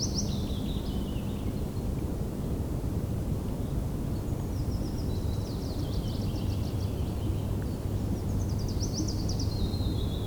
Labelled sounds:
Tree Pipit (Anthus trivialis)
- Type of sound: song